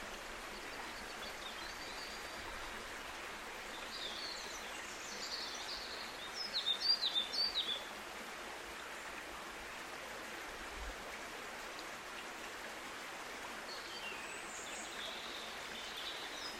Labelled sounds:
European Pied Flycatcher (Ficedula hypoleuca)
- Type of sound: song